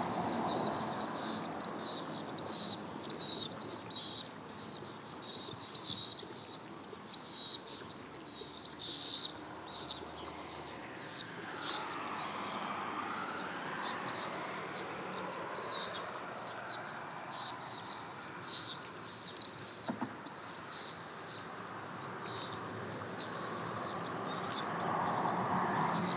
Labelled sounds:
Pallid Swift (Apus pallidus)
- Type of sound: flight call